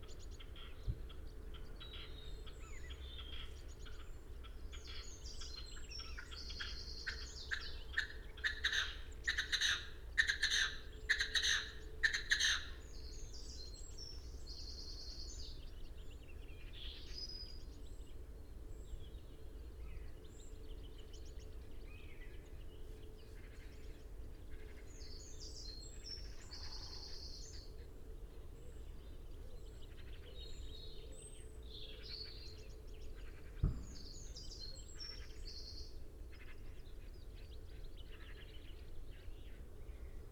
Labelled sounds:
Red-legged Partridge (Alectoris rufa)
- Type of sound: call